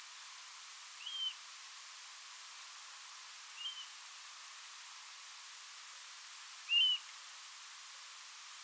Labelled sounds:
European Golden Plover (Pluvialis apricaria)
- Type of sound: nocturnal flight call
- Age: adult
- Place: Ireland, Cork, County Cork
- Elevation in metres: 160
- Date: 2020-10-09 20:30
- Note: Assumed plover sp. but now sure which one